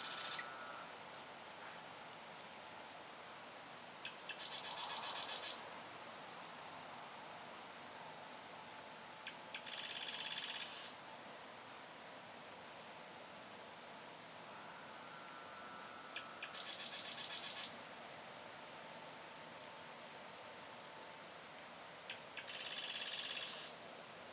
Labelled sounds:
Marsh Wren (Cistothorus palustris)
- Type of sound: song